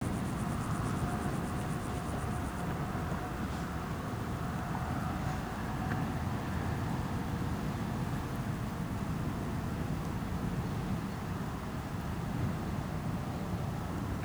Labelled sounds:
Italian Dune Grasshopper (Omocestus uvarovi)
- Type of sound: calling song
- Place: Viareggio, Marina di Torre del Lago Puccini, loc1, Italy
- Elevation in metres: 5
- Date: 2001-09-30